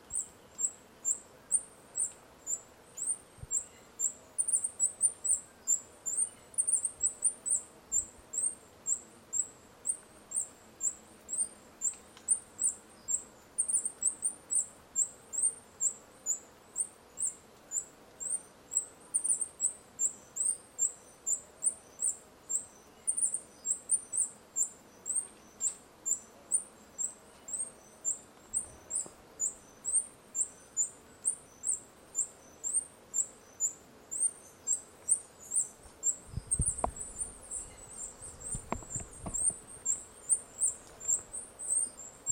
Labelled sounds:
Grey-chinned Hermit (Phaethornis griseogularis)
- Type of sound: song